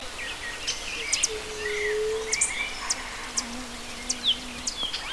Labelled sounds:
Lucifer Sheartail (Calothorax lucifer)
- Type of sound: call
- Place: El Jacal de San Antonio area, Colima, Mexico
- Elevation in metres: 1000
- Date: 2002-03-27 08:00
- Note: ID certainty 100%. (Archiv. tape 142 side B track 16 seq. A)